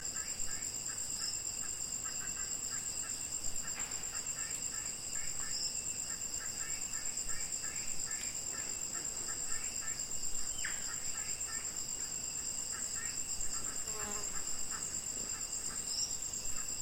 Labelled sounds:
Little Grey Flycatcher (Muscicapa epulata)
- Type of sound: flight call
- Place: Parc National de la Forêt de Taï, Ivory Coast
- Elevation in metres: 130
- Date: 2017-01-17 16:30
- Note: Faint high-pitched "tseep" (3 in this recording with an equipment less than a meter away from the bird...), while flying and foraging a few meters from ground between a clearing and a footpath